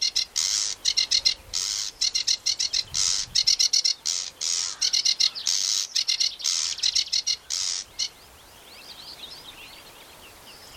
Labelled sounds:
Sedge Warbler (Acrocephalus schoenobaenus)
- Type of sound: song